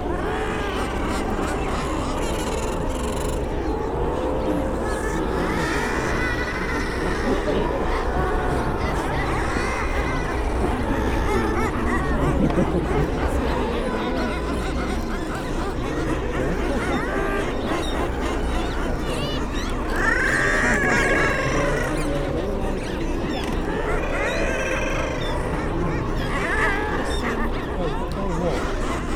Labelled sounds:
Common Murre (Uria aalge)